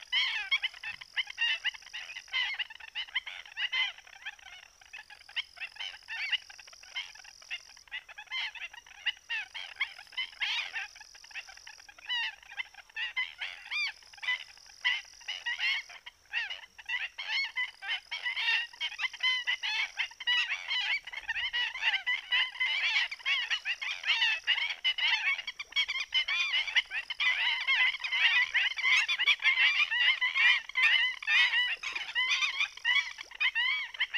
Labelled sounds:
Black-winged Stilt (Himantopus himantopus)